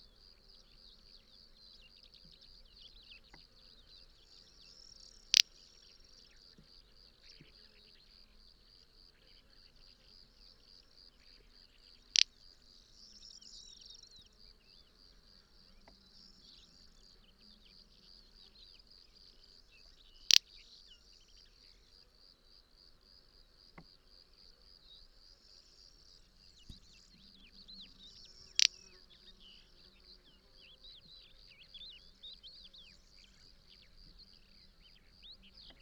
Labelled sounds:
Little Bustard (Tetrax tetrax)
- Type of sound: call